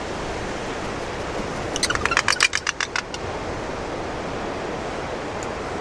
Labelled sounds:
Red-footed Booby (Sula sula)
- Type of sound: flight call
- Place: Tromelin Island, France
- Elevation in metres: 10
- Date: 2013-04-20 07:00
- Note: Calls of an adult arriving at nest